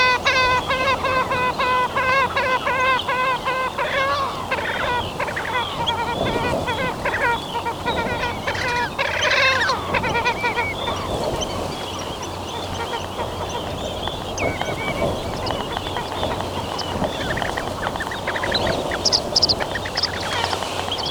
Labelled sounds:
Horned Grebe (Podiceps auritus)
- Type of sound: song
- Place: Northeastern Region, Iceland
- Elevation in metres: 40
- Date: 2018-07-27 06:00